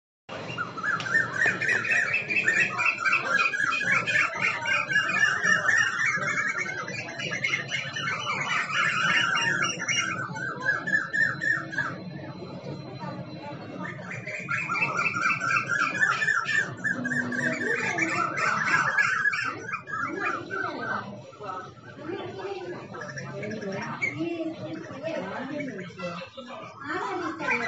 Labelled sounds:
Asian Koel (Eudynamys scolopaceus)
- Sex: male
- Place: Chennai, Tiruvallur, Tamil Nadu, India
- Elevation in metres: 10
- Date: 2021-06-26 08:30